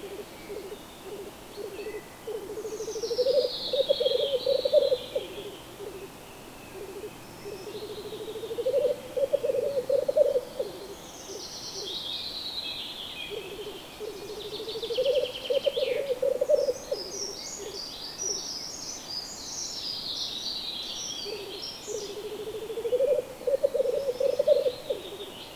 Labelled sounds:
Black Grouse (Lyrurus tetrix)
- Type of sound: song